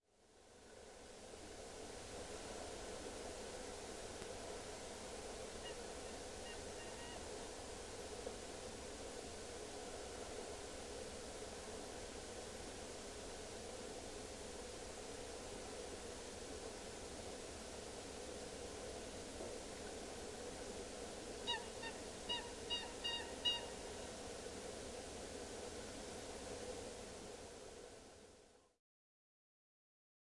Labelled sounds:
Eurasian Coot (Fulica atra)
- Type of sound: nocturnal flight call
- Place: Landsort, Nynäshamn Municipality, Stockholms län, Sweden
- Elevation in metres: 10
- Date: 2021-04-14 23:30